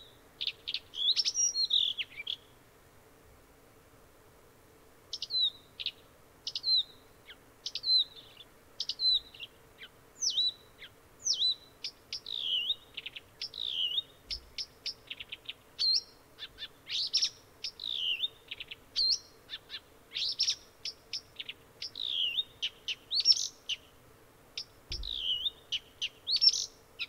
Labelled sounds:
Blyth's Reed Warbler (Acrocephalus dumetorum)